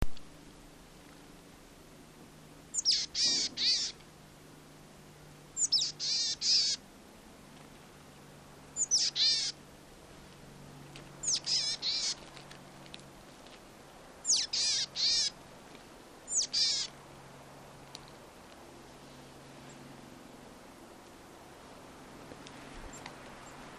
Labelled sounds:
Boreal Chickadee (Poecile hudsonicus)
- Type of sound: call
- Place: Forêt Montmorency, La Côte-de-Beaupré Regional County Municipality, Quebec, Canada
- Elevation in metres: 650
- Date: 2014-02-04 13:30